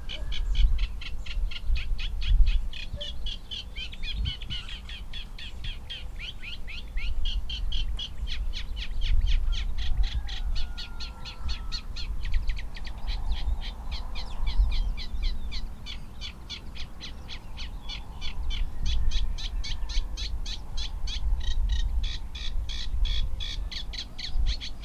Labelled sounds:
Eurasian Reed Warbler (Acrocephalus scirpaceus)
- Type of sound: song